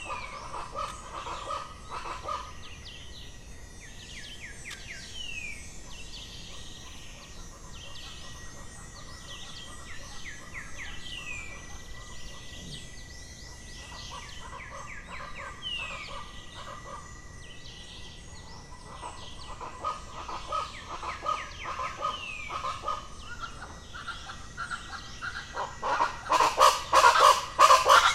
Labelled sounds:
Little Chachalaca (Ortalis motmot)
- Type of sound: song